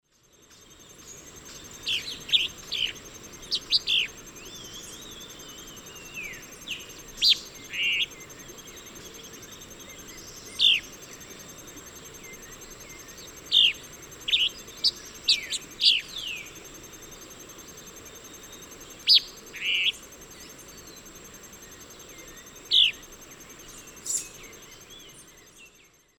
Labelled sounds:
Pacific Elaenia (Myiopagis subplacens)
- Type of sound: call, song
- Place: Manabí: Río Ayampe, Ecuador
- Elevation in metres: 50